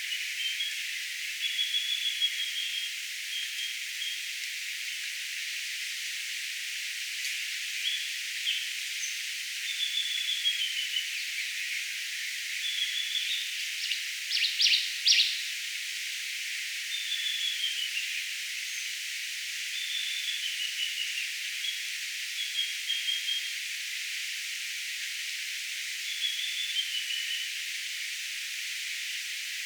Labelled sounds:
Sharpe's Akalat (Sheppardia sharpei)
- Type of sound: song